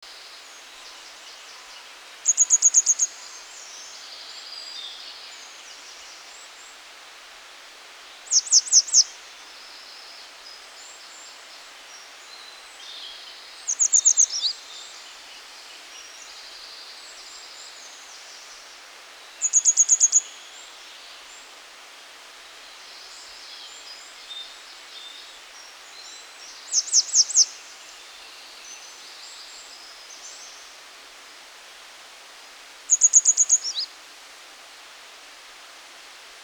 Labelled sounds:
Grey Wagtail (Motacilla cinerea)
- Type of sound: song
- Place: Voulaines-les-Templiers, Côte-d'Or, Burgandy, France
- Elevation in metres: 280
- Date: 1993-05-31 11:00